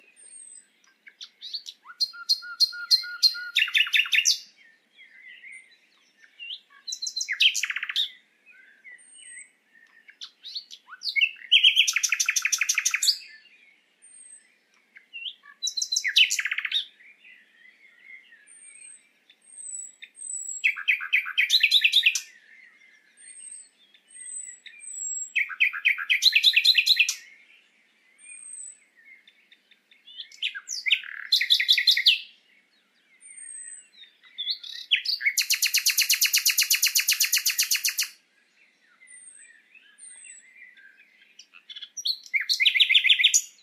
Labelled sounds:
Common Nightingale (Luscinia megarhynchos)
- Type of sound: song
- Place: Oder-Spree (near Spreenhagen), Brandenburg, Germany
- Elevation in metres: 40
- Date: 2020-04-26 04:57